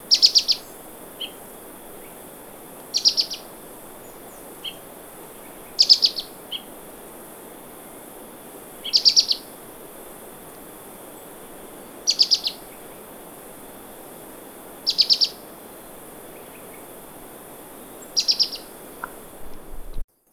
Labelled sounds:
Orange-bellied Euphonia (Euphonia xanthogaster)
- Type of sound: call
- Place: Kosñipata (near Las Cruces), Provincia de Paucartambo, Cuzco, Peru
- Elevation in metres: 1800
- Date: 2021-09-22 10:30